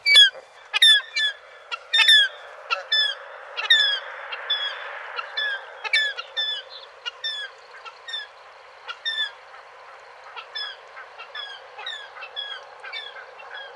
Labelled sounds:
Glaucous Gull (Larus hyperboreus)
- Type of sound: flight call
- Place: Longyearbyen, Spitsbergen, Norway
- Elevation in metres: 50
- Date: 2014-06-01 17:30
- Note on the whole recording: +1C Overcast. 3 birds flying around and calling Zoom H6 Telinga stereo